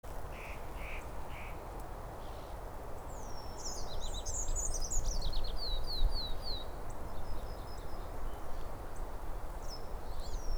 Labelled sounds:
Olive-backed Pipit (Anthus hodgsoni)
- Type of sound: song
- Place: Noyabrsk, Gorod Noyabr'sk, Yamalo-Nenetskiy, Russian Federation
- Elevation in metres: 100
- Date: 2018-06-11 07:30